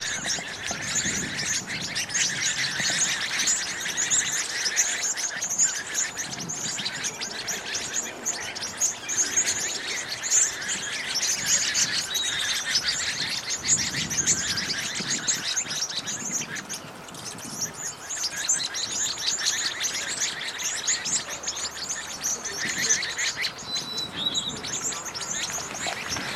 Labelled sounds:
White-crowned Sparrow (Zonotrichia leucophrys)
- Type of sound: call
- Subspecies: gambelii
- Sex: female, male
- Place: Thompson Creek Trail, Claremont, Los Angeles County, California, United States
- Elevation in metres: 460
- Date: 2017-02-26 16:34
- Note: Recorded at the boundary between a residential neighborhood and an open area with hills covered with native chaparral. There were about 40 sparrows eating seed spread out on the ground. Equipment: Sony PCM-M10 recorder and a Sennheiser MKE-400 microphone. Edits to the file: trimmed at the end